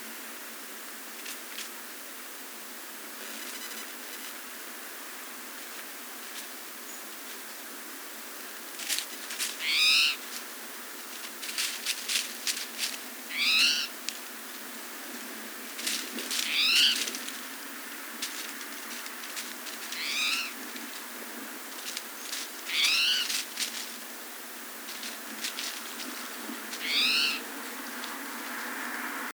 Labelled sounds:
Spotted Towhee (Pipilo maculatus)
- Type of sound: call